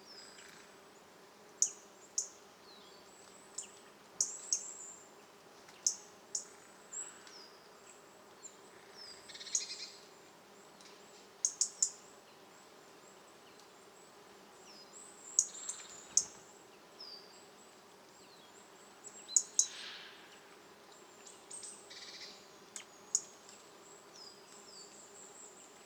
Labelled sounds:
European Robin (Erithacus rubecula)
- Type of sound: call